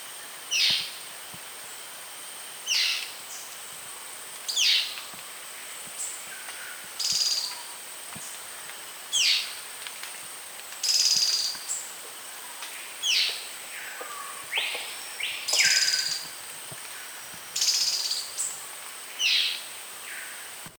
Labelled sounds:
Black-faced Antbird (Myrmoborus myotherinus)